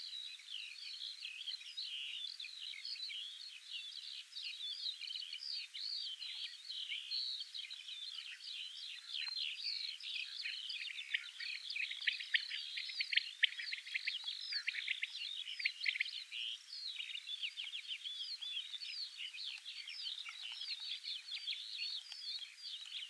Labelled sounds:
Common Quail (Coturnix coturnix)